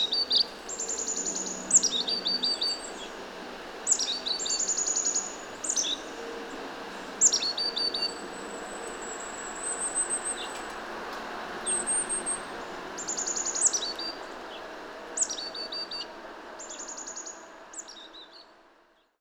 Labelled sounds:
Carolina Chickadee (Poecile carolinensis)
- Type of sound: call